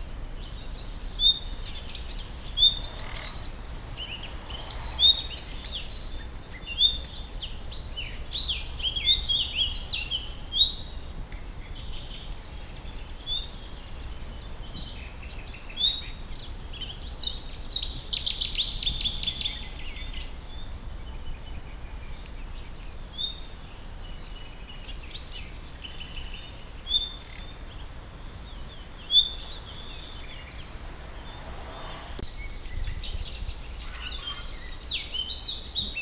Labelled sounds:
Cetti's Warbler (Cettia cetti)
- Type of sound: song